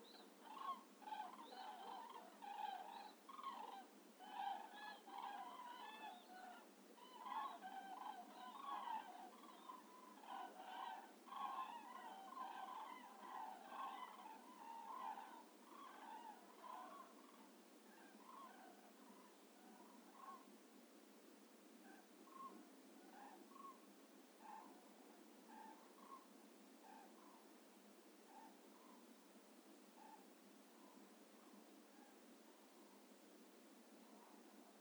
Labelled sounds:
Common Crane (Grus grus)
- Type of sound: flight call